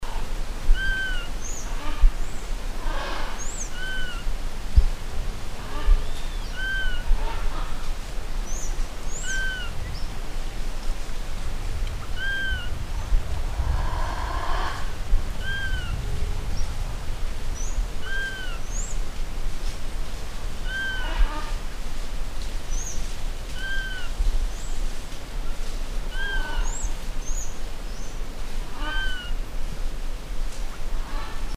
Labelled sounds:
Swainson's Flycatcher (Myiarchus swainsoni)
- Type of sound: call
- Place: Mojos province, Beni department, Bolivia
- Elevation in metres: 130
- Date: 2006-08-15 16:35